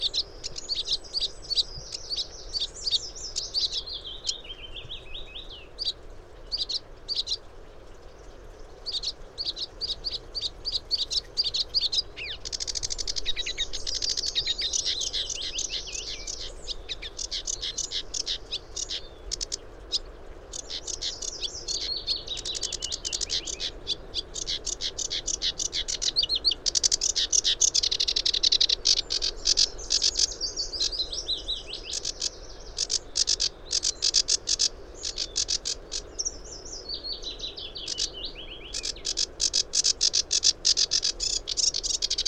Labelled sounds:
Sedge Warbler (Acrocephalus schoenobaenus)
- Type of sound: song
- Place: Derrynafinnia, County Cork, Ireland
- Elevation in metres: 10
- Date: 2021-04-25 07:00